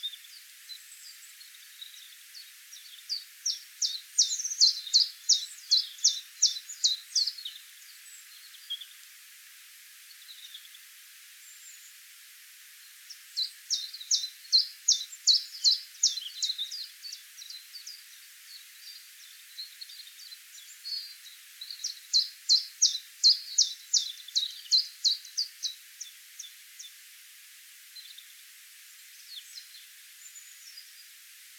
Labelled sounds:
Common Chiffchaff (Phylloscopus collybita)
- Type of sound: song